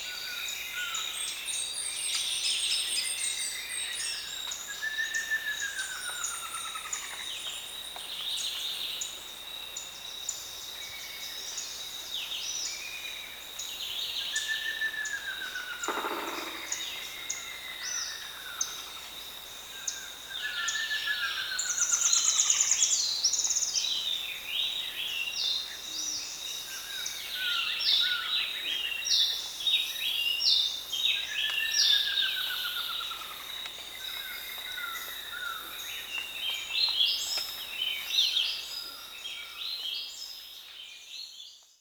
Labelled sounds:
Plain Antvireo (Dysithamnus mentalis)